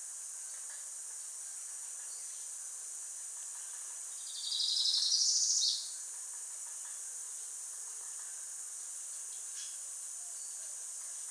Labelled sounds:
Tropical Parula (Setophaga pitiayumi)
- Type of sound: song